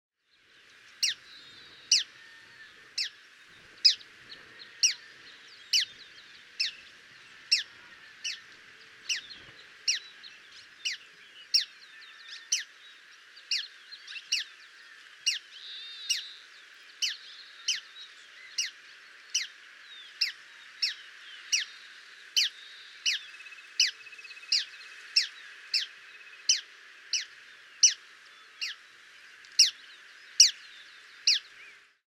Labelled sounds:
Chaco Earthcreeper (Tarphonomus certhioides)